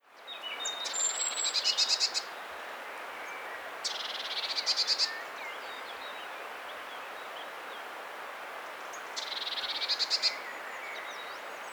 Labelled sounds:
Eurasian Blue Tit (Cyanistes caeruleus)
- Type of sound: alarm call
- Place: Lavastrie, Cantal, Auvergne Rhône-Alpes, France
- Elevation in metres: 800
- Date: 2016-04-08 20:05